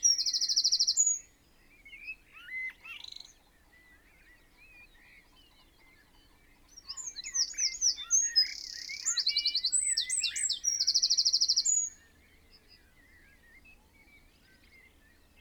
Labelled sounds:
Eurasian Wren (Troglodytes troglodytes)
- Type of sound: song